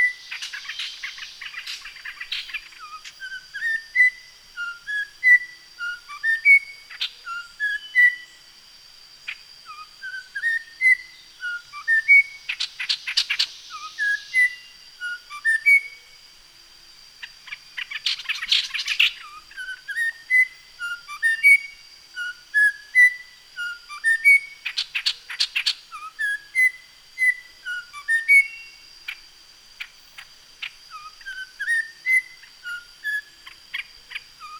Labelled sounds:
Sooty Ant Tanager (Habia gutturalis)